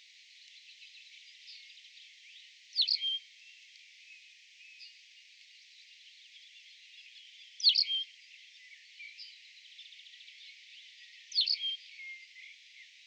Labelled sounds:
Tawny Pipit (Anthus campestris)
- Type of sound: song